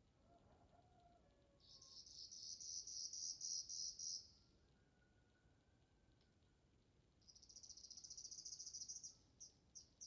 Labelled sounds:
Cyprus Wheatear (Oenanthe cypriaca)
- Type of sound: song